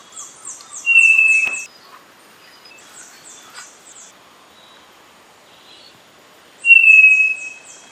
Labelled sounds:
Brown-winged Schiffornis (Schiffornis turdina)
- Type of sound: song
- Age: adult
- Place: Reserva Natural da Vale - Linhares, Espirito Santo, Brazil
- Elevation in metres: 70
- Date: 2019-10-18 5:39